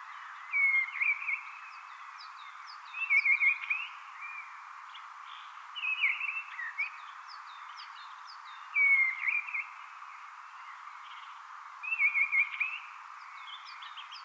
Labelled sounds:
Mistle Thrush (Turdus viscivorus)